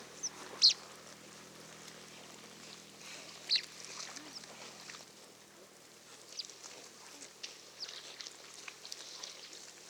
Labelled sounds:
Western Yellow Wagtail (Motacilla flava)
- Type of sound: flight call
- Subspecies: leucocephala
- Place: Tsagaan Burgaasanii Hüryee, Zereg, Khovd, Mongolia
- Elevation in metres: 1100
- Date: 2022-09-02 17:30